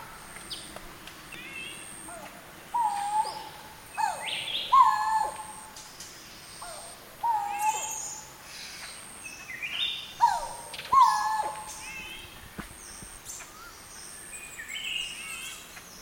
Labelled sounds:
Coral-billed Ground Cuckoo (Carpococcyx renauldi)